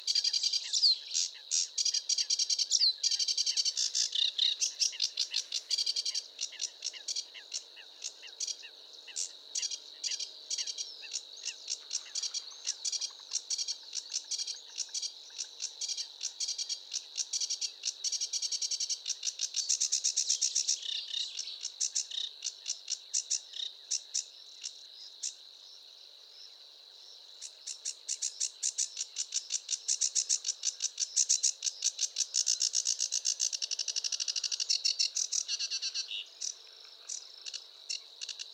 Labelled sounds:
Sedge Warbler (Acrocephalus schoenobaenus)
- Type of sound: imitation, song
- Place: Observatoire de la Réserve Naturelle de l'Estuaire de la Seine (near Gonfreville-l'Orcher), Seine-Maritime, Normandie, France
- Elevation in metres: 10
- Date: 2022-04-26 06:04